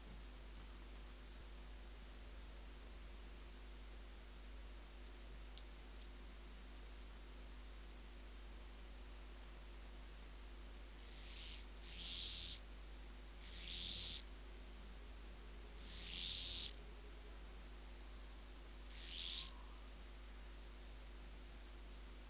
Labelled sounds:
Gran Sasso Italian Grasshopper (Italohippus monticola)
- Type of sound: calling song